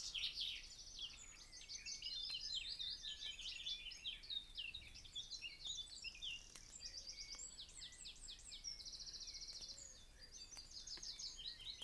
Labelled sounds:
Common Chaffinch (Fringilla coelebs)
- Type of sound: song